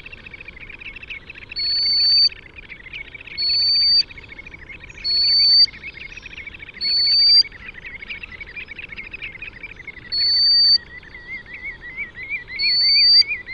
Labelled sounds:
Common Sandpiper (Actitis hypoleucos)